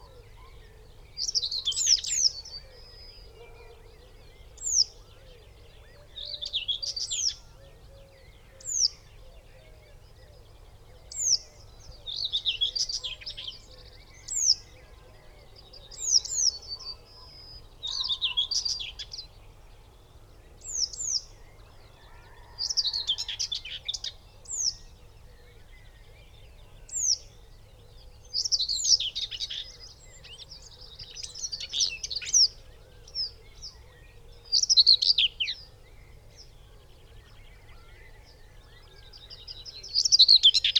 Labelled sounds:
Western Yellow Wagtail (Motacilla flava)